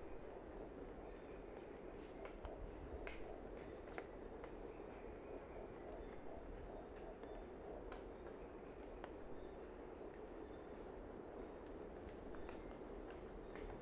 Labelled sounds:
Rusty-margined Guan (Penelope superciliaris)
- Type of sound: call
- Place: União Biological Reserve, Casimiro de Abreu / Rio das Ostras, Rio de Janeiro, Brazil
- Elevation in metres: 50
- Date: 2014-07-05 06:11